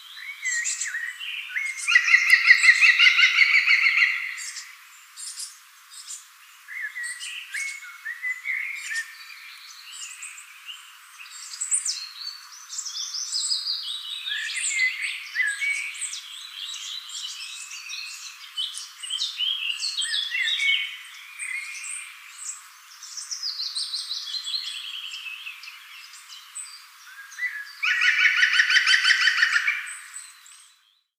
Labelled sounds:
European Green Woodpecker (Picus viridis)
- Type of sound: call